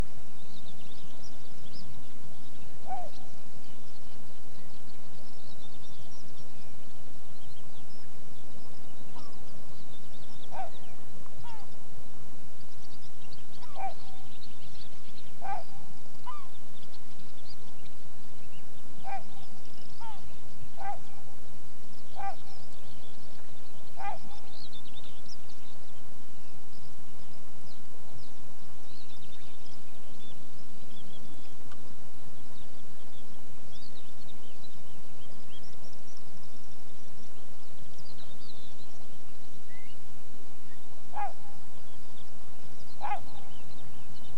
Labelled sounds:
Great Black-backed Gull (Larus marinus)
- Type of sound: flight call
- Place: Derrynafinnia, County Cork, Ireland
- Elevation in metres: 0
- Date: 2021-07-11 07:00